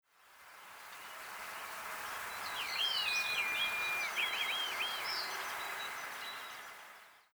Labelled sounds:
Red Kite (Milvus milvus)
- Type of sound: song
- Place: Naturpark Stromberg-Heuchelberg, Baden-Württemberg, Germany
- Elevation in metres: 320
- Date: 2015-03-21
- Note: Two birds soaring in the distance. Seen, but not visually identified. Morning, vineyard